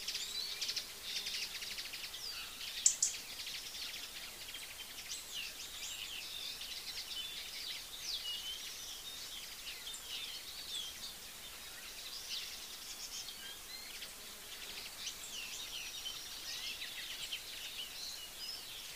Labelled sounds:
Common Linnet (Linaria cannabina)